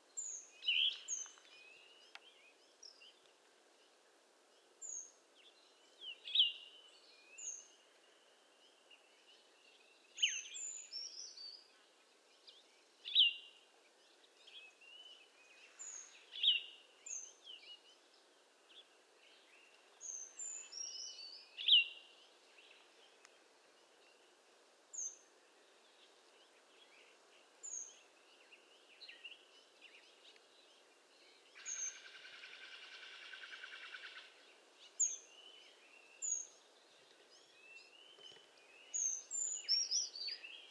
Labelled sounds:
Brown Creeper (Certhia americana)